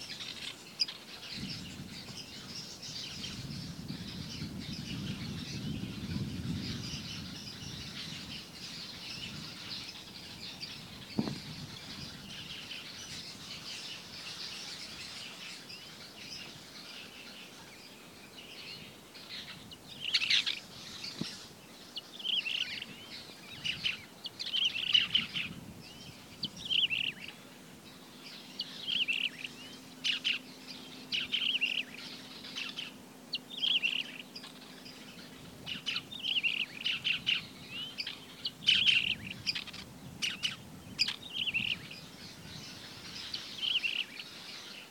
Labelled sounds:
South African Cliff Swallow (Petrochelidon spilodera)
- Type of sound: call